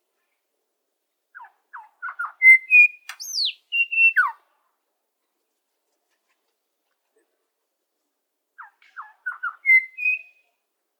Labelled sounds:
Grey Shrikethrush (Colluricincla harmonica)
- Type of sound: song